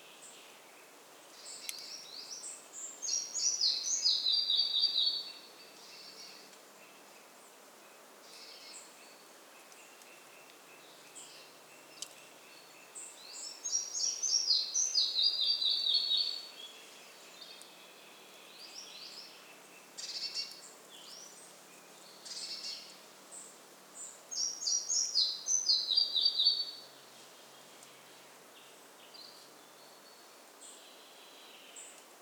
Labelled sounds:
Red-breasted Flycatcher (Ficedula parva)
- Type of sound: song